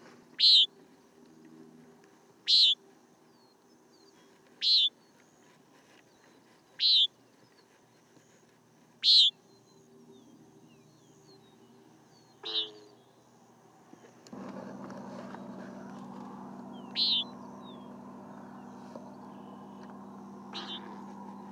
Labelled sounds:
Common Nighthawk (Chordeiles minor)
- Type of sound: call